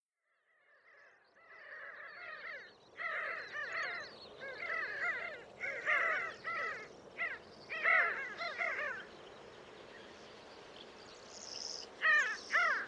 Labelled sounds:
Pin-tailed Sandgrouse (Pterocles alchata)
- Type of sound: flight call
- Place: Timoneda d'Alfés, Lleida, Catalonia, Spain
- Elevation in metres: 190
- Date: 2020-02-02 11:00